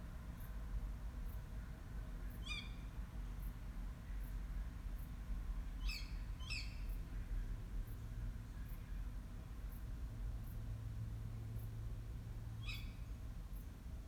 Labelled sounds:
Tawny Owl (Strix aluco)
- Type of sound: alarm call